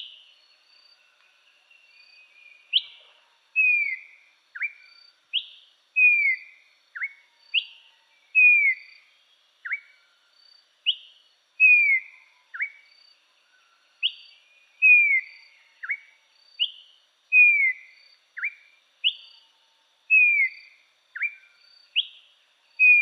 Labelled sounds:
Horsfield's Babbler (Malacocincla sepiaria)
- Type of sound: song